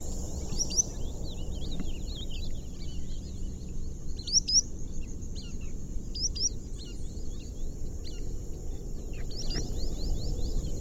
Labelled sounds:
Solitary Sandpiper (Tringa solitaria)
- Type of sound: flight call
- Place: Minatitlan, refineria de SAnta Alejandrina, Veracruz, Mexico
- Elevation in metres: 40
- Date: 2015-07-30 07:30